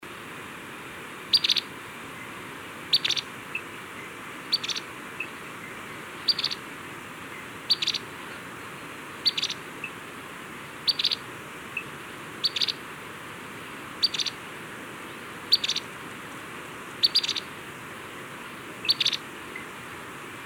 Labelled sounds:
White-throated Tyrannulet (Mecocerculus leucophrys)
- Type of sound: dawn song
- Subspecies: rufomarginatus
- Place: Morona-Santiago: Quebrada Galgalán, Ecuador
- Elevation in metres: 3400
- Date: 1993-02-16 06:23